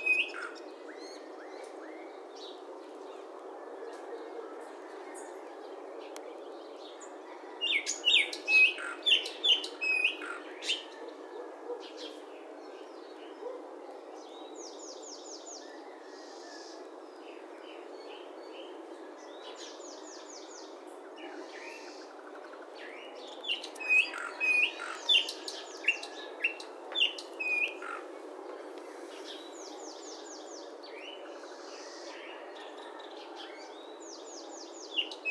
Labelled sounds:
Blue Mockingbird (Melanotis caerulescens)
- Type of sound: song